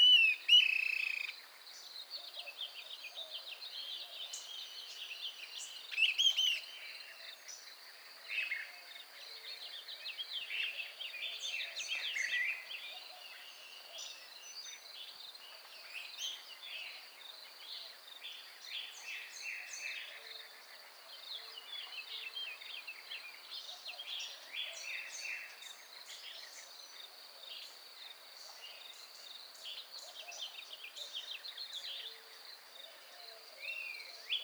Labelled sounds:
Dusky-capped Flycatcher (Myiarchus tuberculifer)
- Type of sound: call